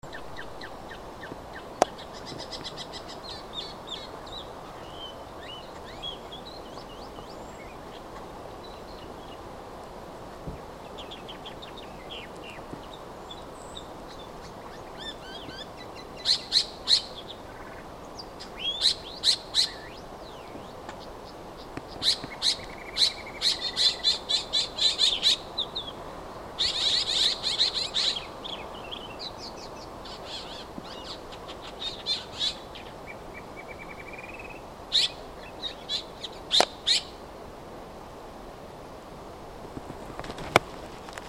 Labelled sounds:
Great Woodswallow (Artamus maximus)
- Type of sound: call, flight call, song
- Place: Ambua, Southern Highlands Province, Papua New Guinea
- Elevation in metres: 2000
- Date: 2013-07-12 08:00